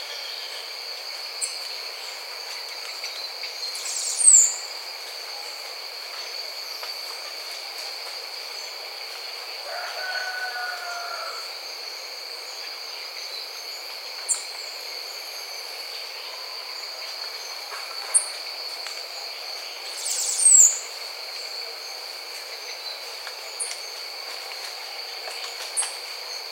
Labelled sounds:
Bananaquit (Coereba flaveola)
- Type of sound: song